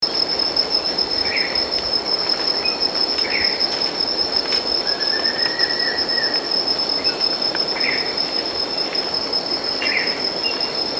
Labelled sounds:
Greyish Mourner (Rhytipterna simplex)
- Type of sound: call
- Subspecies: frederici
- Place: Novo Progresso, State of Pará, Brazil
- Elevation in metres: 260
- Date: 2019-06-18 07:30